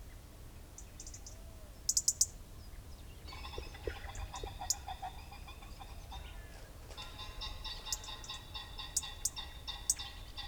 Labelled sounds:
European Robin (Erithacus rubecula)
- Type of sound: call